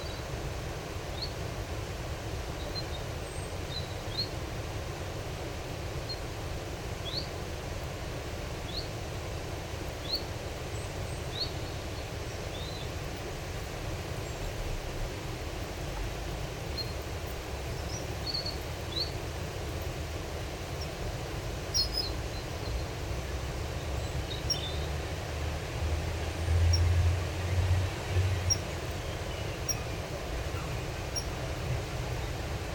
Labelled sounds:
Common Kingfisher (Alcedo atthis)